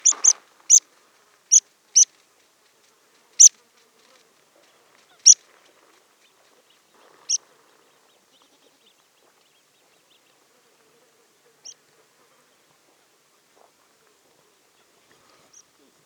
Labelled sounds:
Water Pipit (Anthus spinoletta)
- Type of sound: flight call
- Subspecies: blakistoni
- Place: Tsagaan Burgaasanii Hüryee, Zereg, Khovd, Mongolia
- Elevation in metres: 1100
- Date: 2022-09-02 17:30